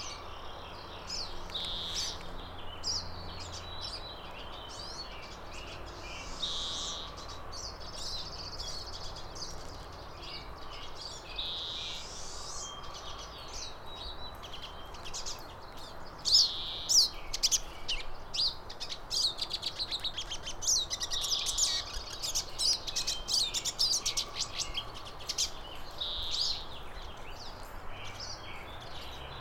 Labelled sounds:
Pine Siskin (Spinus pinus)
- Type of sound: song